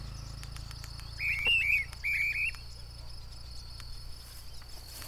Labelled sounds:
Streamer-tailed Tyrant (Gubernetes yetapa)
- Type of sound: song
- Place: Haras Nacional, Teresópolis, Rio de Janeiro, Brazil
- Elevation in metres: 850
- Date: 2020-07-05 09:45